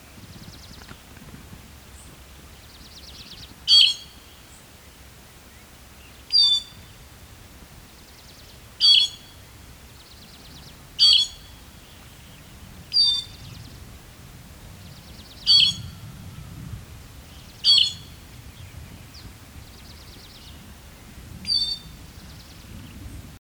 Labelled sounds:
Andean Slaty Thrush (Turdus nigriceps)
- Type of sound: call